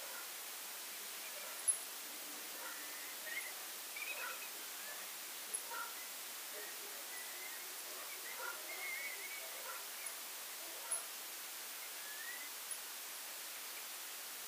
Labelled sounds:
Eurasian Whimbrel (Numenius phaeopus)
- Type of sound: nocturnal flight call